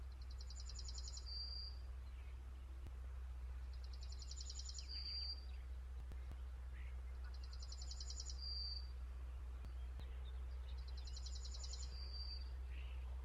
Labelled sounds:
Yellowhammer (Emberiza citrinella)
- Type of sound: song
- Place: Gmina Szudziałowo (near Ostrówek), sokólski, podlaskie, Poland
- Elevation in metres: 170
- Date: 2015-05-09 14:30